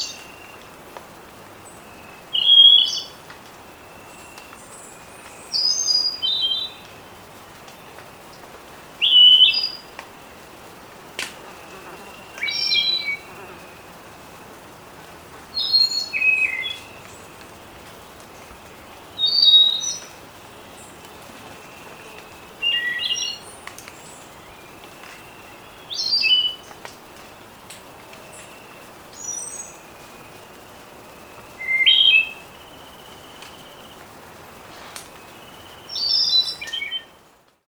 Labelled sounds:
Ruddy-capped Nightingale-Thrush (Catharus frantzii)
- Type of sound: song